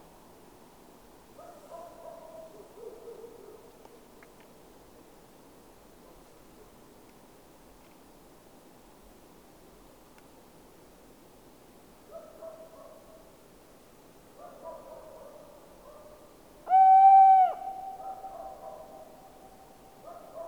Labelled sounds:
Tawny Owl (Strix aluco)
- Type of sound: call